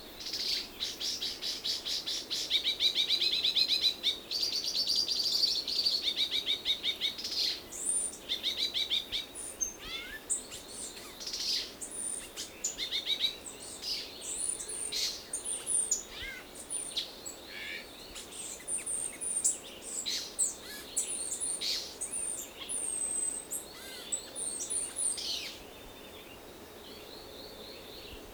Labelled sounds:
Violaceous Euphonia (Euphonia violacea)
- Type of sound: song
- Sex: male
- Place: Joinville, Santa Catarina, Brazil
- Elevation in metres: 20
- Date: 2016-11-25 05:44